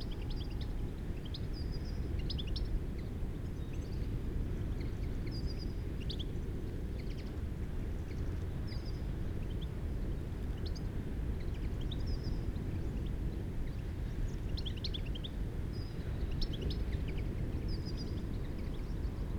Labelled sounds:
European Goldfinch (Carduelis carduelis)